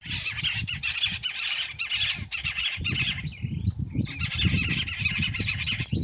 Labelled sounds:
Black-lored Babbler (Turdoides sharpei)
- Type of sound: song
- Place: Ndutu, Tanzania
- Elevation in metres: 1600
- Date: 2023-01-28 12:19